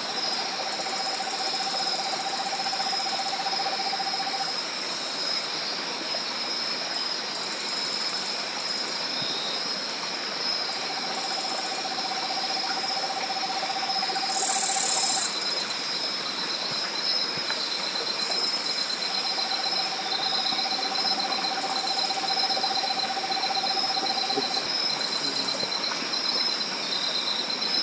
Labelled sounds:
Black-capped Screech Owl (Megascops atricapilla)
- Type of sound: song